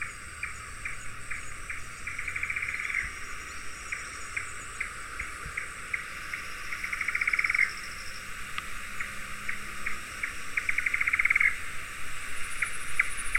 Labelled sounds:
Indian Nightjar (Caprimulgus asiaticus)
- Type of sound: call